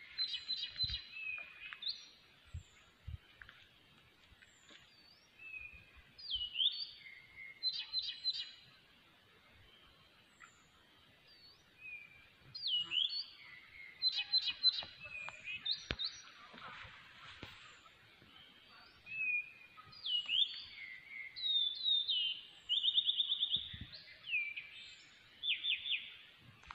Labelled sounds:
Mountain Yellow Warbler (Iduna similis)
- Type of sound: song